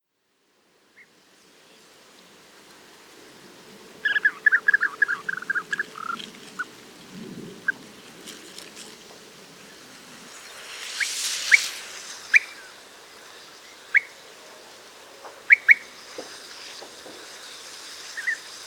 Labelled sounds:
European Bee-eater (Merops apiaster)
- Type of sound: call
- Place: Ronco all'Adige, Verona, Veneto, Italy
- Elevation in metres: 20
- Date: 2012-06-10 09:00